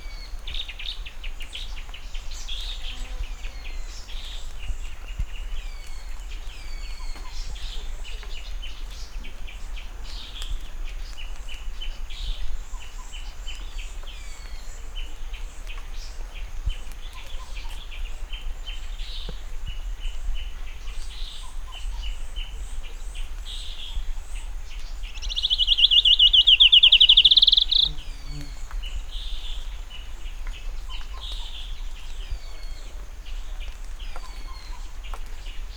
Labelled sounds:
Stripe-throated Jery (Neomixis striatigula)
- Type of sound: song